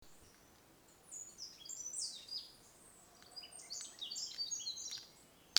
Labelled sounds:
Rufous-browed Wren (Troglodytes rufociliatus)
- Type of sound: song
- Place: Chelemha Private Reserve, Alta Verapaz, Guatemala
- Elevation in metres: 2300
- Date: 2015-03-19 08:30